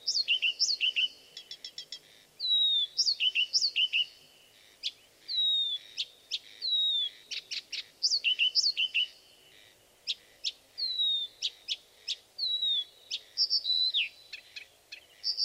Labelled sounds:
Blyth's Reed Warbler (Acrocephalus dumetorum)
- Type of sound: song